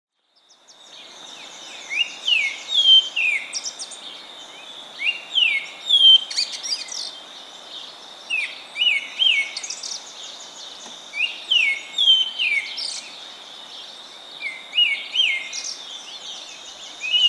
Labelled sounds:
Great Thrush (Turdus fuscater)
- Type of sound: dawn song
- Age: adult
- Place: Finca Cortaderal, Santa Rosa de Cabal, Risaralda, Colombia
- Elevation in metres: 3100
- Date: 2023-07-02 06:00